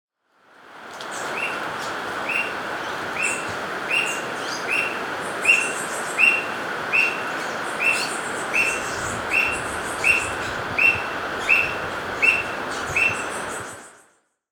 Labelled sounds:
Squirrel Cuckoo (Piaya cayana)
- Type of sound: song
- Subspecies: macroura
- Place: Guarau, Peruibe, Sao Paulo, Brazil
- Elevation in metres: 120
- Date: 2021-08-31 11:40